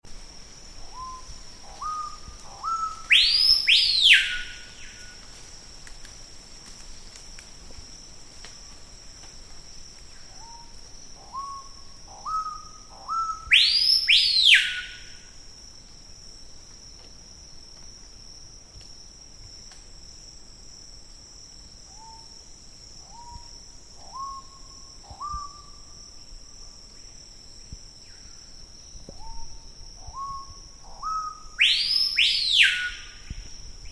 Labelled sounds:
Screaming Piha (Lipaugus vociferans)
- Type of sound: Song
- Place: Manu NP (Reserved Zone), Peru
- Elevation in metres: 320
- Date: 2011-11-24